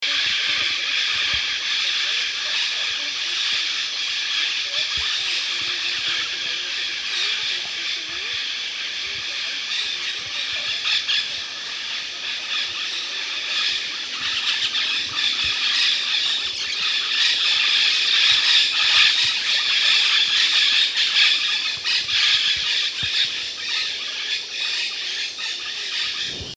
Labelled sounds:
White-winged Parakeet (Brotogeris versicolurus)
- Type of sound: flight call
- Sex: female, male
- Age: adult
- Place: Tabatinga, Amazonas, Brazil
- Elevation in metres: 90
- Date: 2020-09-27 07:00